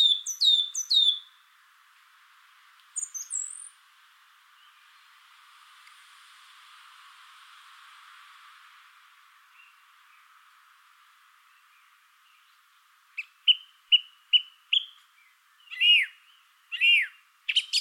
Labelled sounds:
Song Thrush (Turdus philomelos)
- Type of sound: song